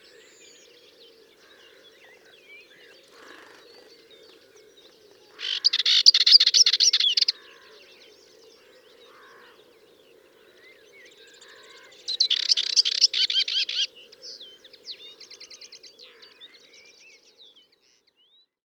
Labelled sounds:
Dartford Warbler (Curruca undata)
- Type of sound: song